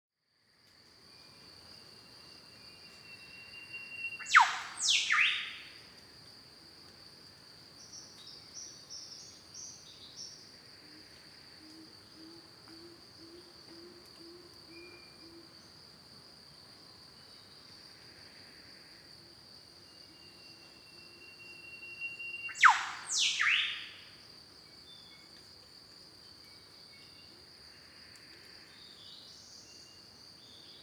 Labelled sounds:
Eastern Whipbird (Psophodes olivaceus)
- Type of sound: song
- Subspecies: lateralis
- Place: Paluma Range National Park, Queensland, Australia
- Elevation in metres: 900
- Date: 2022-02-12 10:30